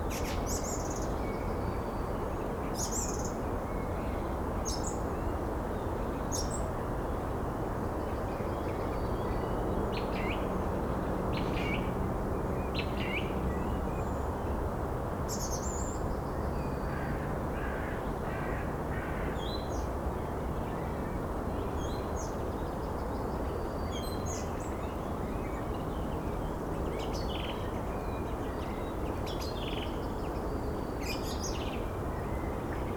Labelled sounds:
Song Thrush (Turdus philomelos)
- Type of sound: song